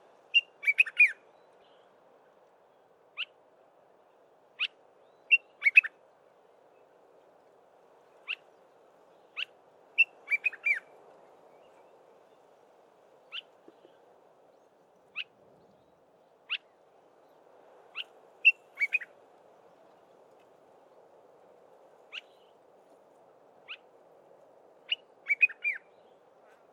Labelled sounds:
Dark-capped Bulbul (Pycnonotus tricolor)
- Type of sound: song